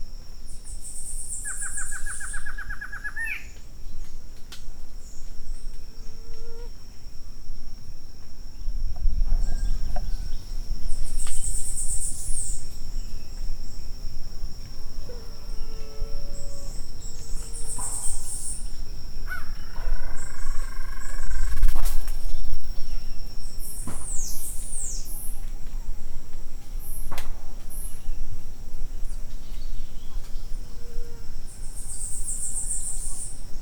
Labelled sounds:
Black-crowned Antshrike (Thamnophilus atrinucha)
- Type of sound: song
- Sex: female, male
- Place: Rio Caña, Ngäbe-Buglé, Panama
- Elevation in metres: 0
- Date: 2018-09-29 08:26
- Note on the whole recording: Male and female here sang all three types of this species' songs